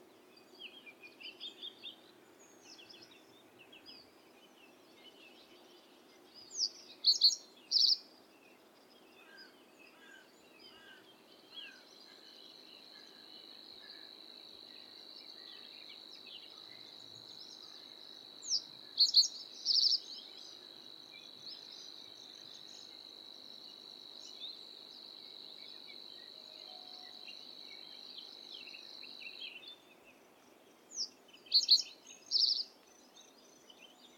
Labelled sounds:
Common Reed Bunting (Emberiza schoeniclus)
- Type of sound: begging call